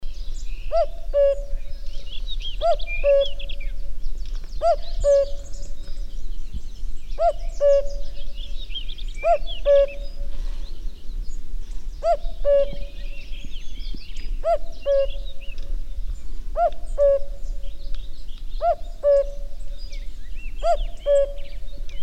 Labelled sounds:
Common Cuckoo (Cuculus canorus)
- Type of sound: song
- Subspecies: canorus
- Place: Erdenesant, Mongolia
- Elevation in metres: 1430
- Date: 2013-05-23 07:31